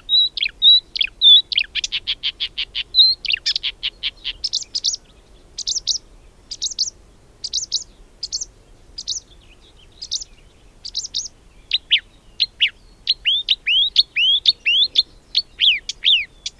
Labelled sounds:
Marsh Warbler (Acrocephalus palustris)
- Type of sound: song